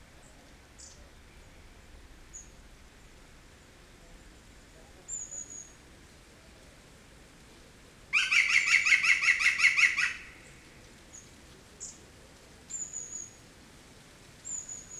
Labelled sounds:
European Green Woodpecker (Picus viridis)
- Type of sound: song